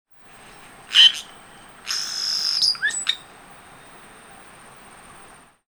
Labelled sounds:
Giant Cowbird (Molothrus oryzivorus)
- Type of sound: song
- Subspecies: oryzivorus
- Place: Cristalino Jungle Lodge, MT, Brazil
- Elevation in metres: 200
- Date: 2011-08-16 15:10